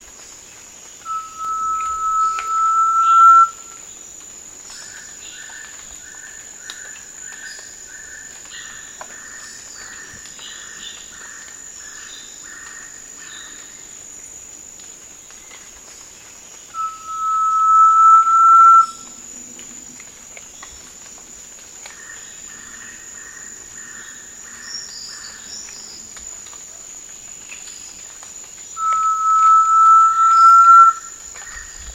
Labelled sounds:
Black-crowned Pitta (Erythropitta ussheri)
- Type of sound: song
- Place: Rainforest Discovery Center, Forest Trail, Sepilok, Sandakan, Sabah, Malaysia
- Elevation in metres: 20
- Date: 2015-01-09 09:30